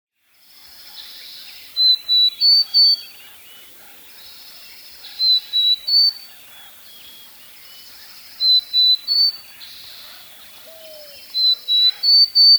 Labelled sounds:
Mountain Chickadee (Poecile gambeli)
- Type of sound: song
- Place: Kitchen Creek Rd (north section) Cleveland National Forest, San Diego Co, California, United States
- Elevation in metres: 1600
- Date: 2021-05-13 05:14
- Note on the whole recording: one perched on tree